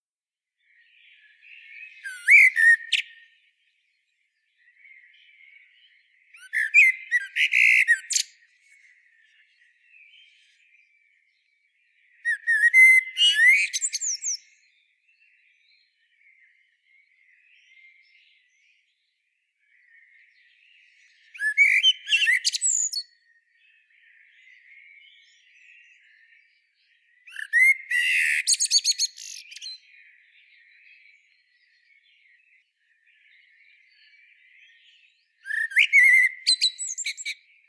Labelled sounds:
Common Blackbird (Turdus merula)
- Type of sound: song
- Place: Essen-Werden, Ruhrgebiet, Nordrhein-Westfalen, Germany
- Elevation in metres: 90
- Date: 2016-05-01 05:31